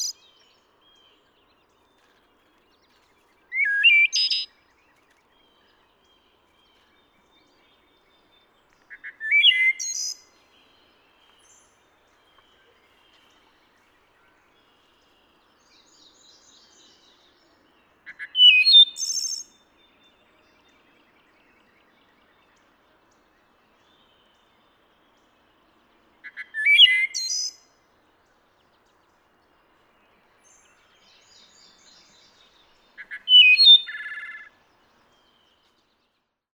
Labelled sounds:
Wood Thrush (Hylocichla mustelina)
- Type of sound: song